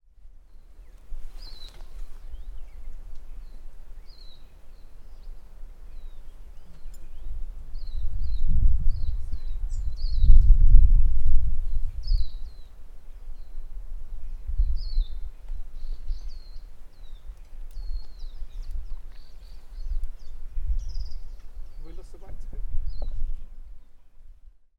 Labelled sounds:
Abyssinian White-eye (Zosterops abyssinicus)
- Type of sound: call
- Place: Al Soudah Waterfall, Saudi Arabia
- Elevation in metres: 2600
- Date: 2022-08-17 09:00